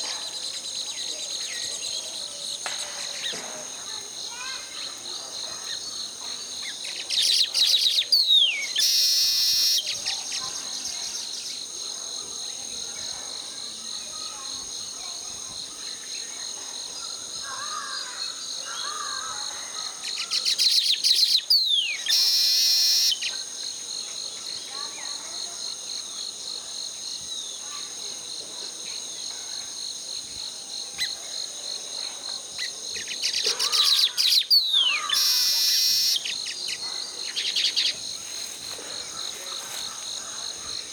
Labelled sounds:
Baya Weaver (Ploceus philippinus)
- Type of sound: call